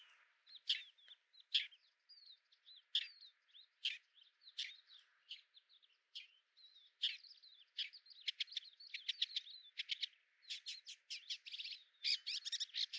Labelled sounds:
Woodchat Shrike (Lanius senator)
- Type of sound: song
- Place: Leucate, Aude, Languedoc-Roussillon, France
- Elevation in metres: 40
- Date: 2021-05-12 07:00